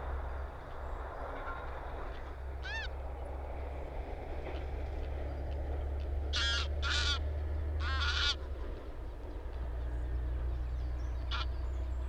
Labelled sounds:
Greylag Goose (Anser anser)
- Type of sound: flight call